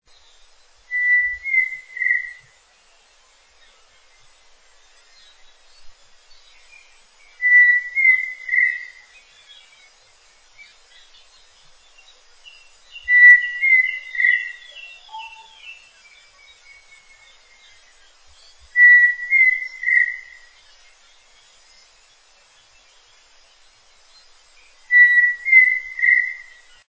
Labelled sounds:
Pheasant Cuckoo (Dromococcyx phasianellus)
- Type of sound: song
- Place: Camp Site Sepriato2, Cusco, coordinates-11.49, -72.47, Peru
- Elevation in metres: 400
- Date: 2007-07-27 10:00